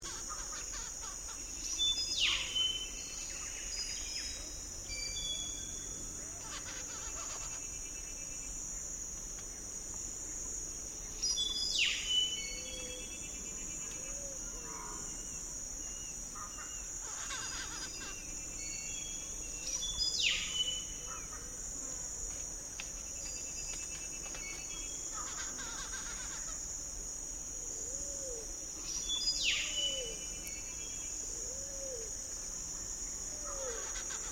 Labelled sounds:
Flame Bowerbird (Sericulus ardens)
- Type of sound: call
- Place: Indonesia, Papua, Tanah Merah
- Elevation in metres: 70
- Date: 2012-10-02 07:30